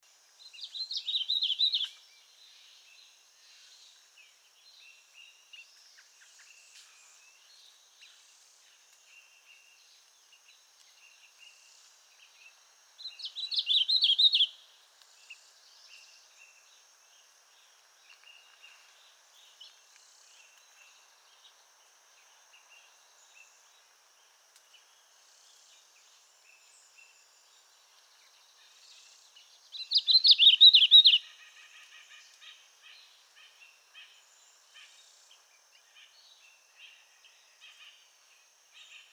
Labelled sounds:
Painted Whitestart (Myioborus pictus)
- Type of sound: song
- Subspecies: pictus
- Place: Mesa El Campanero, Yécora, Sonora, Mexico
- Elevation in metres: 2100
- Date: 2018-07-30 06:41
- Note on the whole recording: songs by a foraging bird about 4m up in an oak